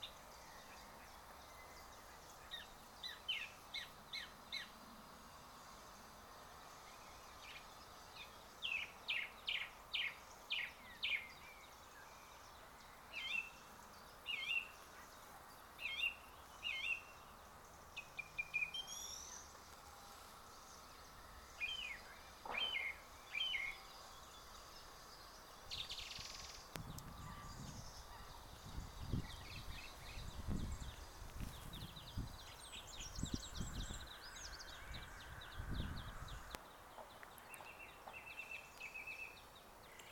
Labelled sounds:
Song Thrush (Turdus philomelos)